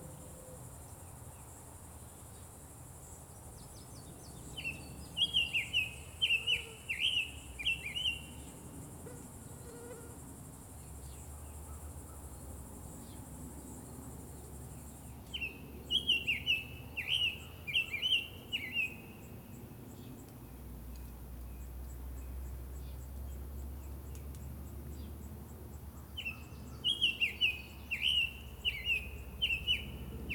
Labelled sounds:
Summer Tanager (Piranga rubra)
- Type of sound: song